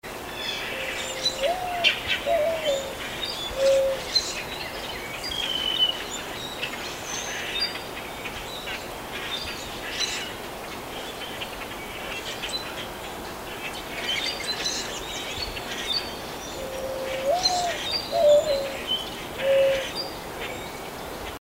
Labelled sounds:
Mourning Dove (Zenaida macroura)
- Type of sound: song
- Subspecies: carolinensis
- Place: Knoxville, Tennessee, United States
- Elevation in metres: 150
- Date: 2011-02-09